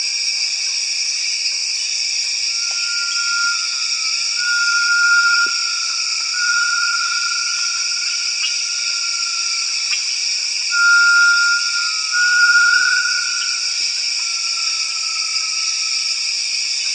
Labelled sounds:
Great Tinamou (Tinamus major)
- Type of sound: song
- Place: 'piste Armontabo', piste de Saut Maripa, Saint-Georges, French Guiana
- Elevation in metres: 90
- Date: 2019-01-26 06:00